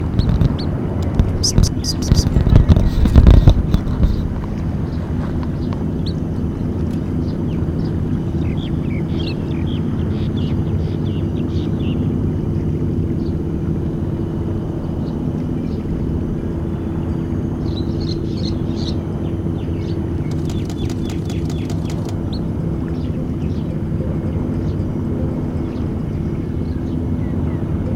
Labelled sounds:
Malaysian Plover (Charadrius peronii)
- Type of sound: call
- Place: Marina Barrage, Singapore
- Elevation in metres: 0
- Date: 2021-08-21 08:00
- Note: The single note "pi" call is made by the Malaysian Plover. Camera clicking near the end of recording. Javan Myna in the background